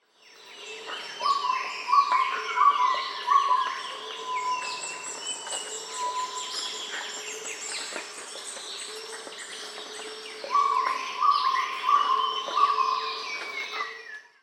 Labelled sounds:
Chestnut-rumped Babbler (Stachyris maculata)
- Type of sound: song
- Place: near Borneo Rainforest Lodge, Danum Valley, Sabah, Malaysia
- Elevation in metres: 180
- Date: 2015-07-22 10:00